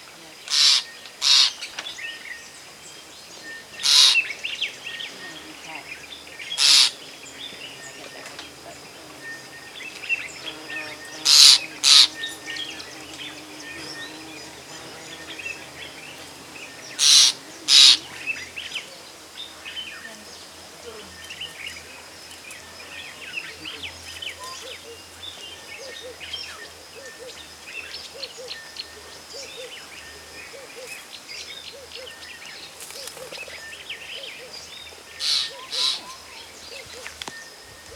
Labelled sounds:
Black-backed Puffback (Dryoscopus cubla)
- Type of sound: alarm call
- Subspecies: hamatus
- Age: adult
- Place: Mara Ngenche Camp, Mara, Narok County, Kenya
- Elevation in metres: 1500
- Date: 2023-10-05 08:11
- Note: Bird calling in low bush in riverine forest. Recording amplified and high pass filter applied using Audacity